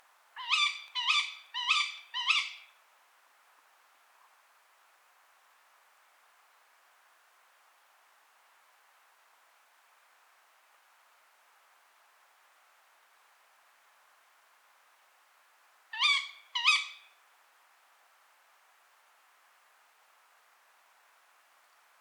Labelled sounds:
Tawny Owl (Strix aluco)
- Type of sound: alarm call, call
- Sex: female
- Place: Bieszczadzki NP, Lesko County, Podkarpackie Voivodeship, Poland
- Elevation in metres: 750
- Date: 2020-05-18 23:05